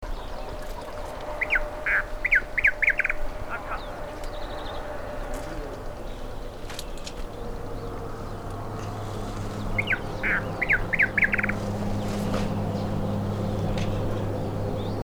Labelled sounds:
Many-colored Rush Tyrant (Tachuris rubrigastra)
- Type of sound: song
- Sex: male
- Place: Tambomachay - near Cusco city, Peru
- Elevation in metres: 3700
- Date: 2011-11-11 09:00